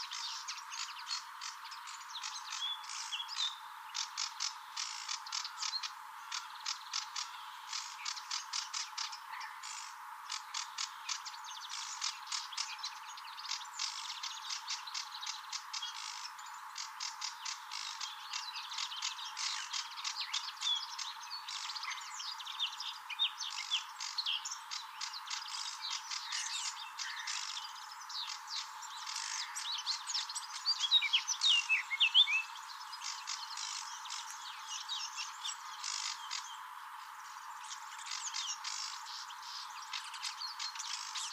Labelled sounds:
Sedge Warbler (Acrocephalus schoenobaenus)